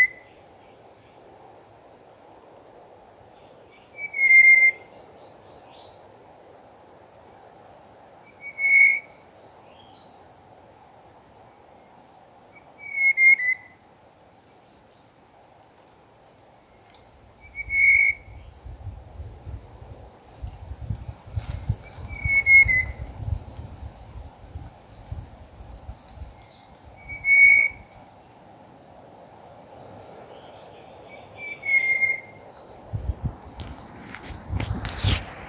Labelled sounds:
Olive-flanked Ground Robin (Cossypha anomala)
- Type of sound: call
- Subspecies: mbuluensis
- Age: adult
- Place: Mer, Babati, Mkoa wa Manyara, Tanzania
- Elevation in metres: 2300
- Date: 2021-12-08 13:30